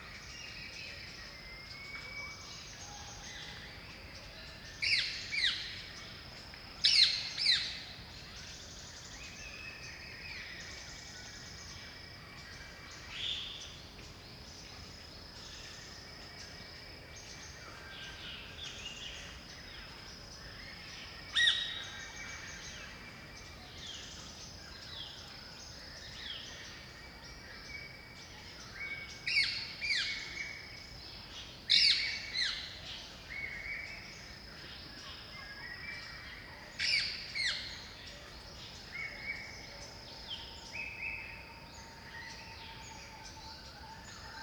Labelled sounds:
Rose-ringed Parakeet (Psittacula krameri)
- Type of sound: call